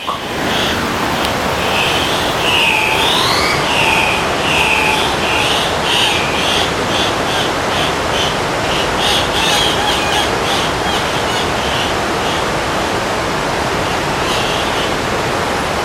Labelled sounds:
Andean Cock-of-the-rock (Rupicola peruvianus)
- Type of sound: song
- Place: Jardín, Antioquia vereda la Herrera, Colombia
- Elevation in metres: 1700
- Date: 2015-12-22 17:00